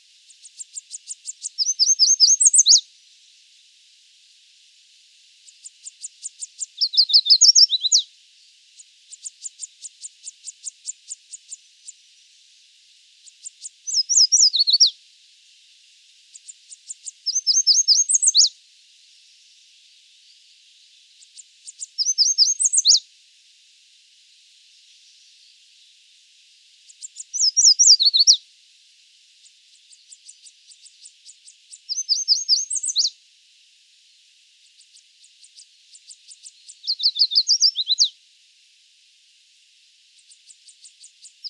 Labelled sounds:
American Yellow Warbler (Setophaga aestiva)